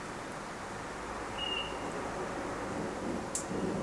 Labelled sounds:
European Golden Plover (Pluvialis apricaria)
- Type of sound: nocturnal flight call
- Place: Dunkerque, Nord, Hauts-de-France, France
- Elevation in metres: 10
- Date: 2020-09-11 05:02